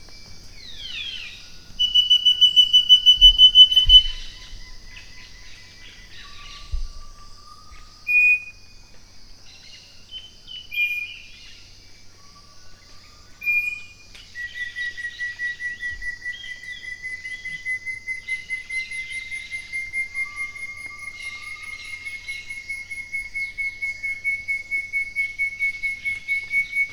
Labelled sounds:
Southern Nightingale-Wren (Microcerculus marginatus)
- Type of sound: song
- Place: Manu Wildlife Centre, Madre de Dios, Peru
- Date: 2006-08-06 06:36
- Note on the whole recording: track T927. Habitat: Terra Firme. Weather: Clear, cool. Perch height: ?m. Distance to observer: 20m. Id-ed by: Voice. Sex of main vocalizer: ?. Number vocalizing: 1